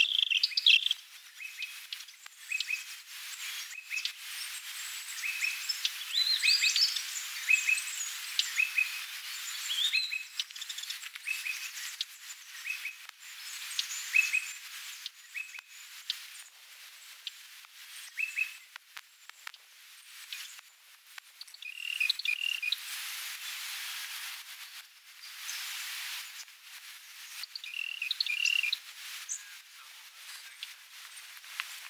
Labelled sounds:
Red-capped Robin (Petroica goodenovii)